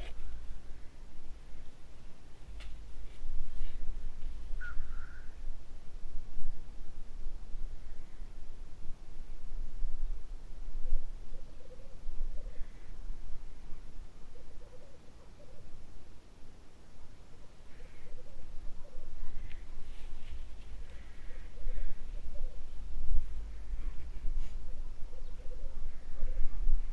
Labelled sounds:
Black Grouse (Lyrurus tetrix)